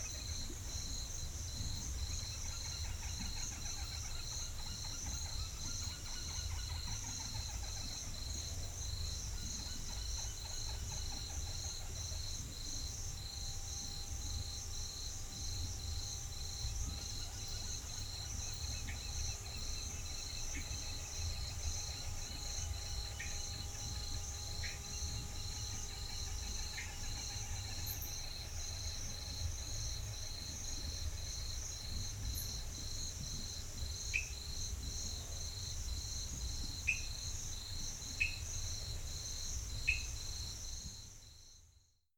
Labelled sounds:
Three-banded Courser (Rhinoptilus cinctus)